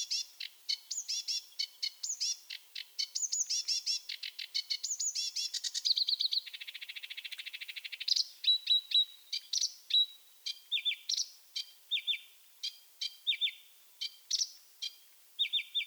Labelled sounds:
Sedge Warbler (Acrocephalus schoenobaenus)
- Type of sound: song